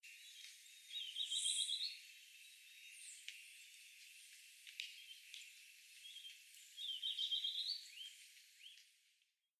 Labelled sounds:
Choco Tyrannulet (Zimmerius albigularis)
- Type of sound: song
- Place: Mindo, Pichincha, Ecuador
- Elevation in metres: 1200
- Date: 2015-02-03 06:30